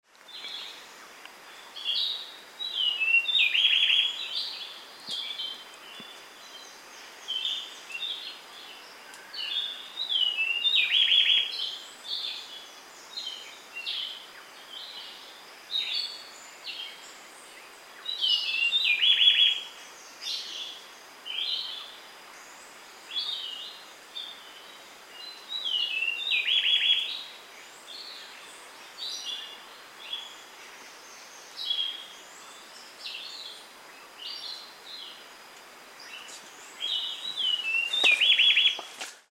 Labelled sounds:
Rufous-breasted Wren (Pheugopedius rutilus)
- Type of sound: song
- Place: San Pedro Jagua, Cundinamarca, Colombia
- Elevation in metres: 1300
- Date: 2023-12-14 08:30